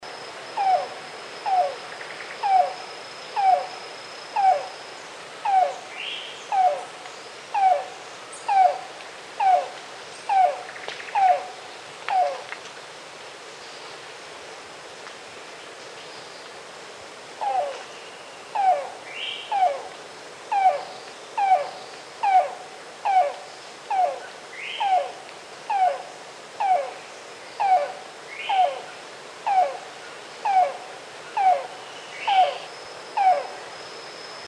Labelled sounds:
Pearly-breasted Cuckoo (Coccyzus euleri)
- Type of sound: song
- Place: Estação Ecológica de Murici, Murici, Alagoas, Brazil
- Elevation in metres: 600
- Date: 2017-11-05 7:01
- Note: DCB 743-1Aa